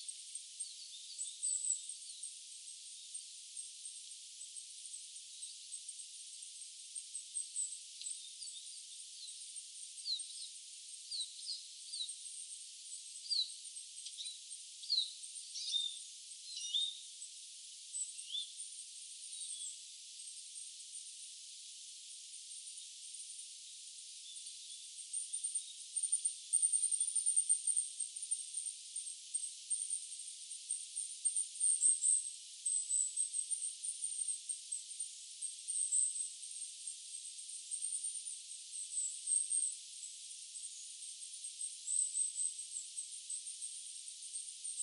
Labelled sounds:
Goldcrest (Regulus regulus)
- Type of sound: call